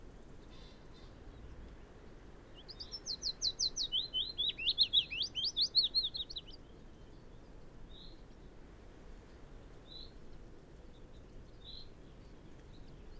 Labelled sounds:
Willow Warbler (Phylloscopus trochilus)
- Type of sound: song
- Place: Ryedale District (near West Lutton), North Yorkshire, England, United Kingdom
- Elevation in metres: 100
- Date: 2015-05-21 05:32